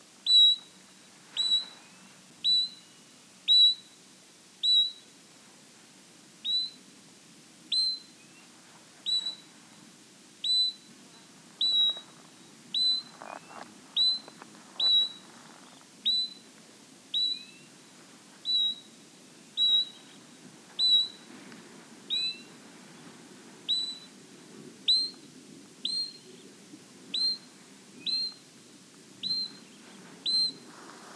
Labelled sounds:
Ant-eating Chat (Myrmecocichla formicivora)
- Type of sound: call